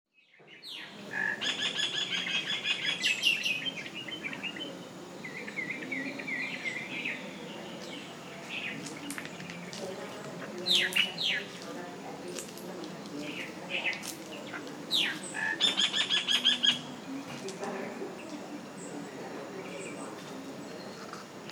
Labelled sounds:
Common Myna (Acridotheres tristis)
- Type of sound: call
- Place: Ratnapura, Ratnapura, Sabaragamuwa Province, Sri Lanka
- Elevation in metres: 50
- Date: 2021-05-29 08:00